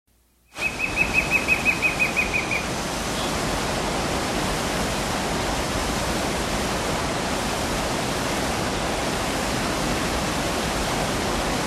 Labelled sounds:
Western Fire-eye (Pyriglena maura)
- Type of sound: song
- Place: Pilcopata, Manu Road, Cusco, Peru
- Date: 2000-06-11 16:09
- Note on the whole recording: at least second part after playback